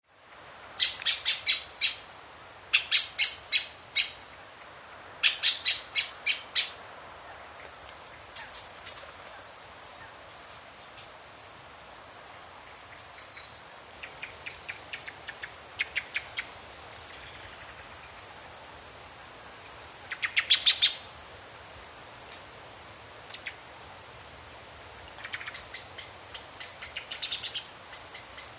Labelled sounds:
Song Thrush (Turdus philomelos)
- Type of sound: call
- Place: Golfzangweg, Meijendel, Wassenaar, ZH, Netherlands
- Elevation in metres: 5
- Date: 2011-10-01 19:45
- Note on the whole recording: Pre-roost calling 20 min after sunset. [52.131, 4.329]